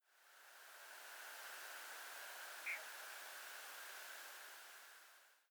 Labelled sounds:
Little Bittern (Ixobrychus minutus)
- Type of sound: flight call, nocturnal flight call
- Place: Tychy Hetmańska (near Tychy), Tychy, śląskie, Poland
- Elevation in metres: 260
- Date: 2020-05-01 23:45
- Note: Nocturnal recording in the city, high pass filter 1500 Hz 12 dB, ZOOM H1n